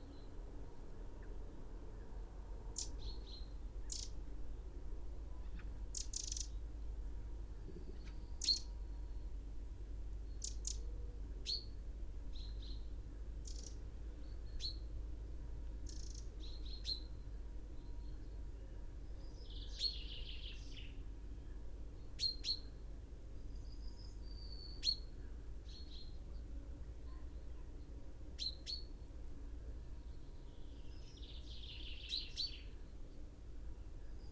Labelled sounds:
Common Chaffinch (Fringilla coelebs)